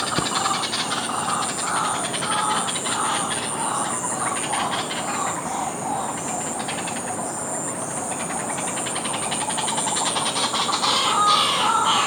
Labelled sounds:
White-breasted Waterhen (Amaurornis phoenicurus)
- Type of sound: song
- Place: Singapore Botanic Gardens, Singapore
- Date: 2022-01-27 07:54